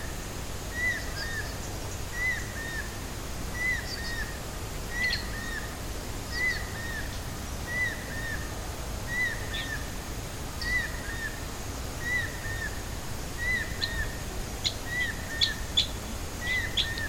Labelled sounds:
Stork-billed Kingfisher (Pelargopsis capensis)